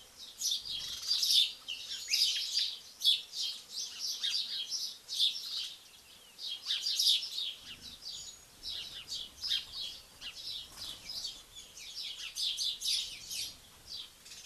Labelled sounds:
House Sparrow (Passer domesticus)